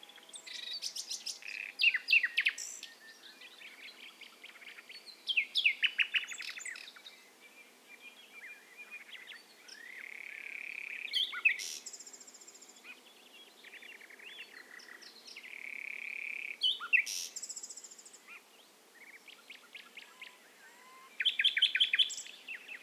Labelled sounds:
Common Nightingale (Luscinia megarhynchos)
- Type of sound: song